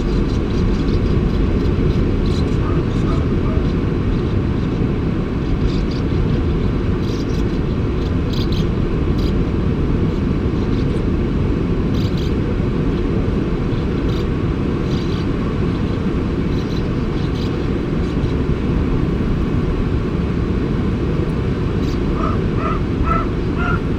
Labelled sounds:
Sand Martin (Riparia riparia)